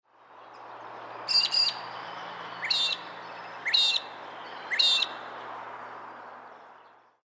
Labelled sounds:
Magpie-lark (Grallina cyanoleuca)
- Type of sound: call
- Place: Tolga, Queensland, Australia
- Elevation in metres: 650
- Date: 2015-08-19 06:00